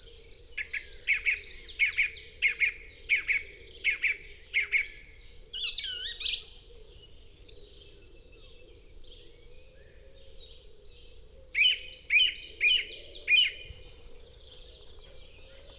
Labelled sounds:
Song Thrush (Turdus philomelos)